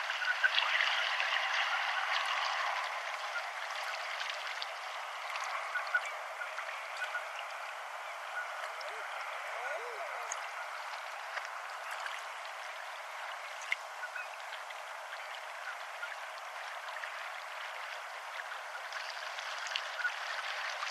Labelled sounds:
Common Scoter (Melanitta nigra)